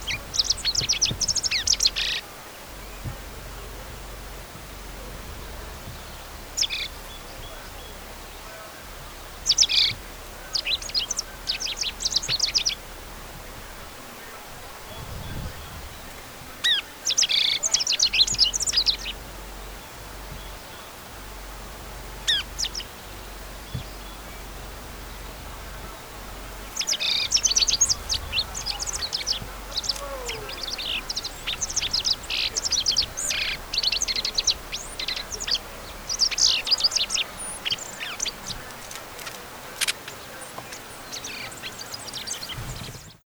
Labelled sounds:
Rufous-crowned Sparrow (Aimophila ruficeps)